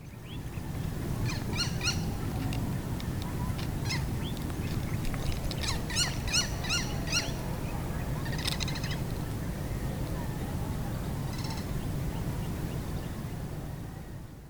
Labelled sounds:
Black-headed Lapwing (Vanellus tectus)
- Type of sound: call
- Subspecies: tectus
- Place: Koudougou, Centre-Ouest, Burkina Faso
- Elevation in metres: 300
- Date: 2013-03-20 07:00